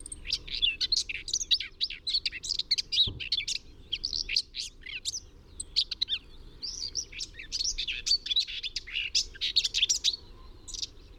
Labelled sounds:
Common Whitethroat (Curruca communis)
- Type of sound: song